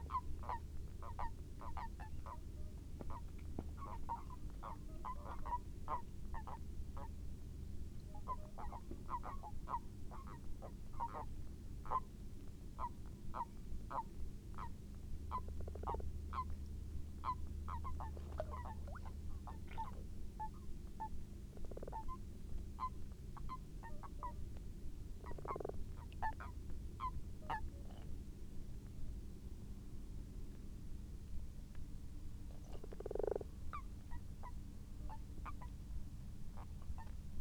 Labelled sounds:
Common Toad (Bufo bufo)
- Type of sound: advertisement call